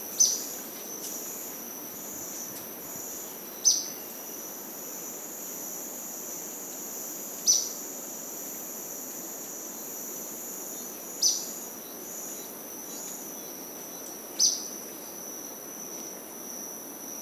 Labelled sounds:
Ornate Flycatcher (Myiotriccus ornatus)
- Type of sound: call